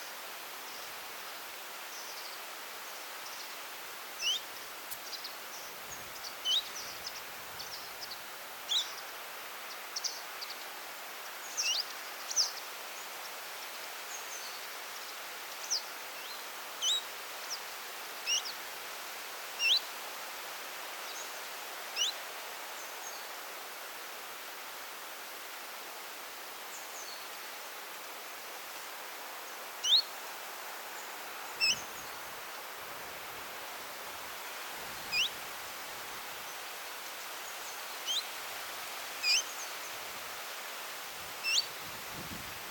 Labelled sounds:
Willow Warbler (Phylloscopus trochilus)
- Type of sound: call